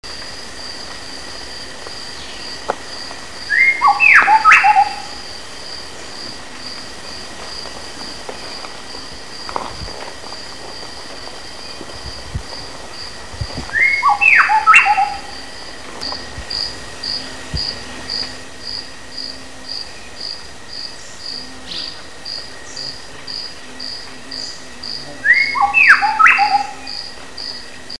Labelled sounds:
Black-bellied Wren (Pheugopedius fasciatoventris)
- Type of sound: song
- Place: near Honda, central Magdalena valley, Tolima, Colombia
- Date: 1997-10-05 00:00